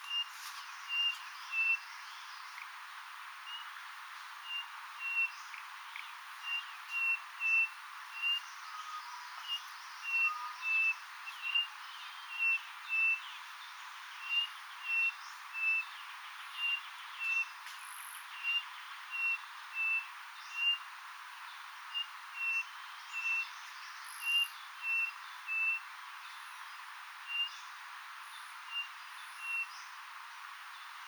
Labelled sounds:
White-starred Robin (Pogonocichla stellata)
- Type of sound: call
- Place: Ololua Forest, Karen, Kenya
- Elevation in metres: 1800
- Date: 2011-12-04 11:30
- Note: Recording extracted from video recording made of bird perched in dense undergrowth